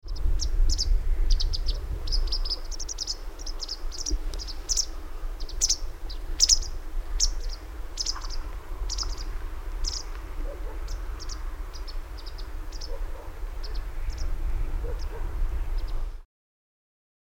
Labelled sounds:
White Wagtail (Motacilla alba)
- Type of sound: flight call
- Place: Działdowo (near Kurki), działdowski, warmińsko-mazurskie, Poland
- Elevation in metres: 160
- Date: 2017-09-11 09:30